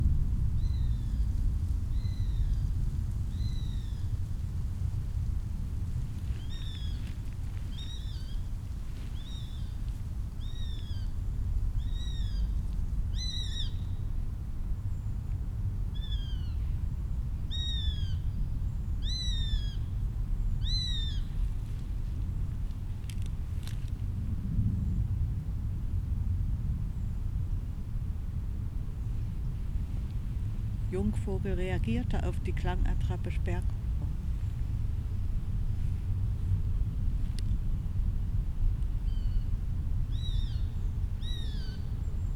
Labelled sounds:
Eurasian Sparrowhawk (Accipiter nisus)
- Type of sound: begging call, call
- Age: adult, juvenile
- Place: Dahme-Spreewald (near Königs Wusterhausen), Brandenburg, Germany
- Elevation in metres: 50
- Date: 2023-07-23 09:30